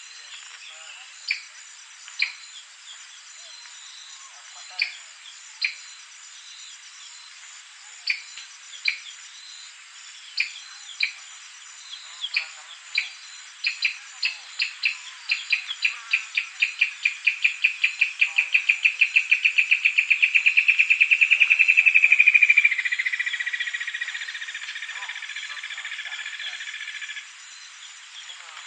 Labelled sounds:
Blue Malkoha (Ceuthmochares aereus)
- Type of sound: call
- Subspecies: flavirostris
- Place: Kakum National Park, Ghana
- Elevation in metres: 150
- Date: 2012-03-09 18:12